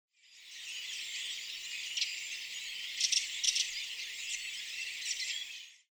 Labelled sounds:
Redwing (Turdus iliacus)
- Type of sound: alarm call
- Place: Northaw, Herts, United Kingdom
- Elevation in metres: 120
- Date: 2013-04-07 06:50